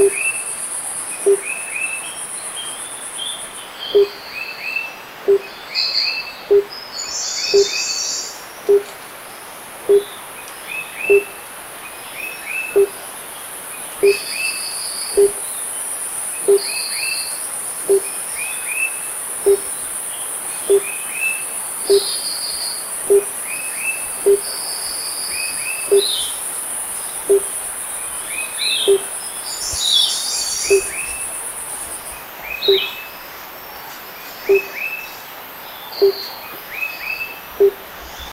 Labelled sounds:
Short-legged Ground Roller (Brachypteracias leptosomus)
- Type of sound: song